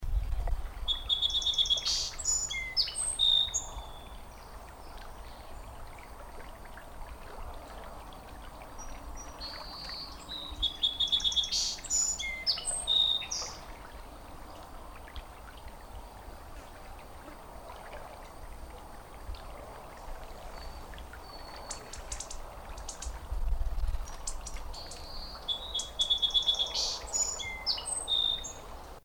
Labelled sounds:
Song Sparrow (Melospiza melodia)
- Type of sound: song
- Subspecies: heermanni
- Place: Audubon Kern River Preserve, Weldon, CA, United States
- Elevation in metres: 800
- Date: 1995-06-23